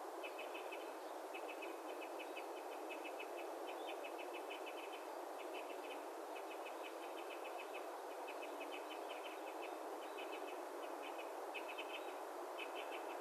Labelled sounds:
Red Crossbill (Loxia curvirostra)
- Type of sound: call